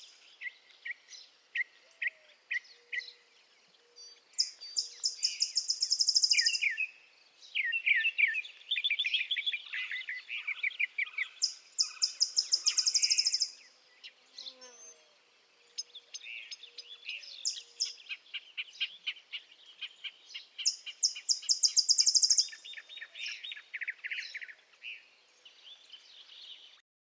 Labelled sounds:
Rufous-winged Sparrow (Peucaea carpalis)
- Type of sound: song